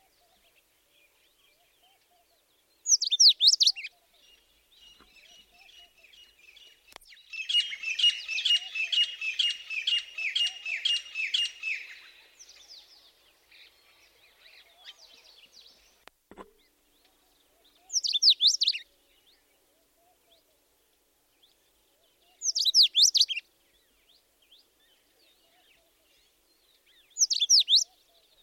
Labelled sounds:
Indian Robin (Copsychus fulicatus)
- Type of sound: song